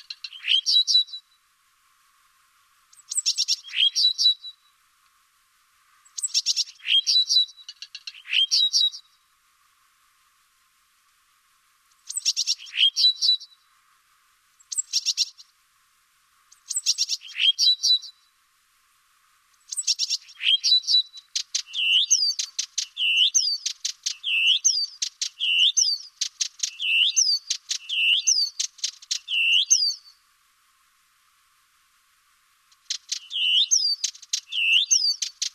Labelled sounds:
Blyth's Reed Warbler (Acrocephalus dumetorum)
- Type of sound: song